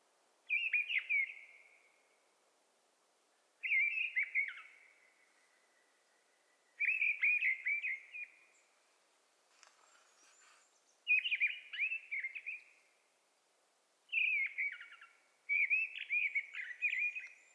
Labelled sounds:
Mistle Thrush (Turdus viscivorus)
- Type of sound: song